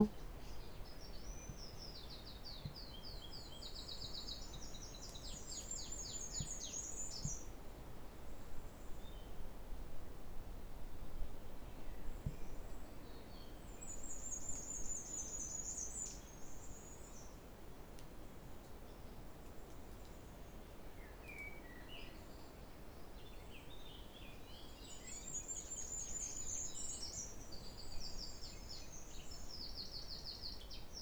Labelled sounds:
Goldcrest (Regulus regulus)
- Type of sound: song
- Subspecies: sanctaemariae
- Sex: male
- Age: adult
- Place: Barreiro da Faneca, Vila do Porto, Azores, Portugal
- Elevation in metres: 220
- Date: 2023-04-30 14:19